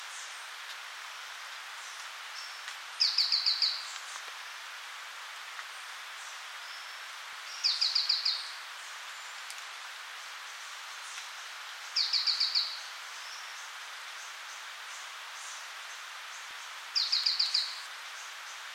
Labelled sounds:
Silvery-fronted Tapaculo (Scytalopus argentifrons)
- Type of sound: call
- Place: Boquete, Chiriqui, Panama
- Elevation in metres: 1600
- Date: 2012-08-10 10:00